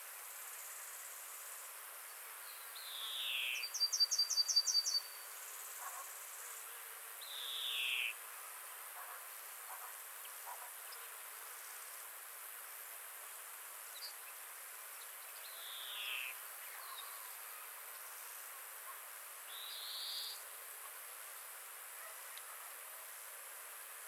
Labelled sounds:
European Greenfinch (Chloris chloris)
- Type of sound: call